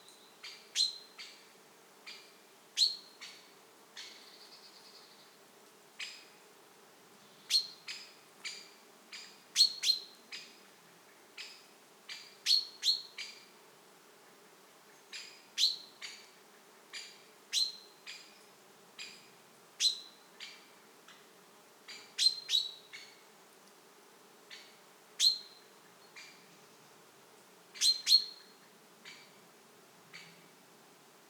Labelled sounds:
Common Chaffinch (Fringilla coelebs)
- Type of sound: call